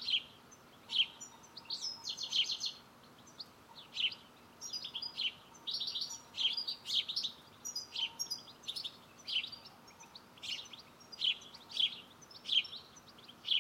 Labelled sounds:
House Sparrow (Passer domesticus)